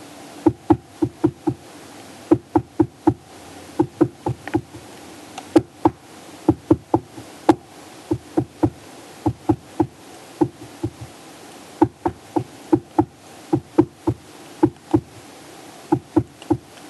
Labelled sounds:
Black Woodpecker (Dryocopus martius)
- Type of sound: drumming